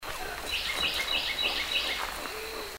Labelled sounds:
Carolina Wren (Thryothorus ludovicianus)
- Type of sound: song
- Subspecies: albinucha
- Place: Guatemala Tikal National Park, old airstrip, Peten, Guatemala
- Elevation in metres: 240
- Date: 2013-03-11 07:30